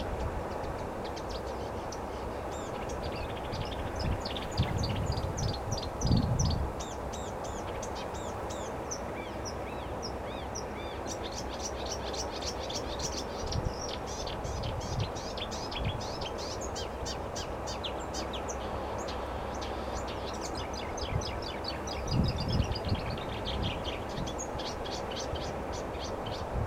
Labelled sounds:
Marsh Warbler (Acrocephalus palustris)
- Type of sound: song